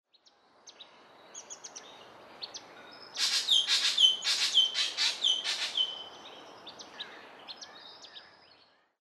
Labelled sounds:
Spangled Drongo (Dicrurus bracteatus)
- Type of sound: call
- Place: Cairns, Queensland, Australia
- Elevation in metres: 0
- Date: 2015-08-11 06:00